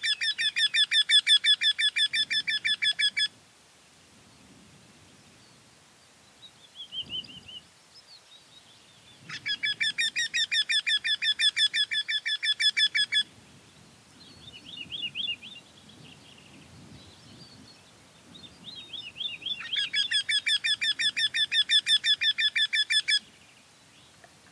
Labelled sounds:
Eurasian Wryneck (Jynx torquilla)
- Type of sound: song